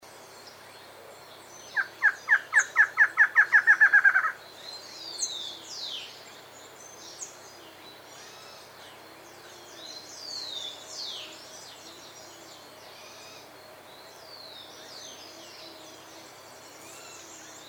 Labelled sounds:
Bar-crested Antshrike (Thamnophilus multistriatus)
- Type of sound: song
- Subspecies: brachyurus
- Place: SFF Otun-Quimbaya, Pereira, Risaralda, C Andes, Colombia
- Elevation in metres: 1875
- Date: 2012-04-25 08:32
- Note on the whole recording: Edge of secondary growth in grounds of lodge. Male